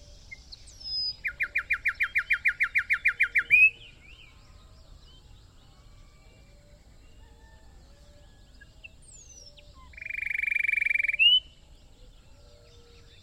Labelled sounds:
Banded Wren (Thryophilus pleurostictus)
- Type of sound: song